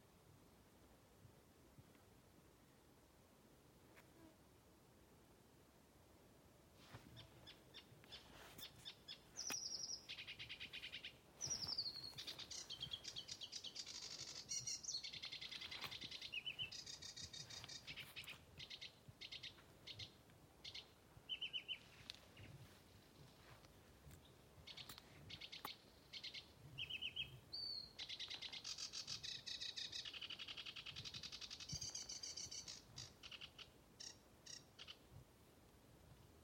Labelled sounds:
Sedge Warbler (Acrocephalus schoenobaenus)
- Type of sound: song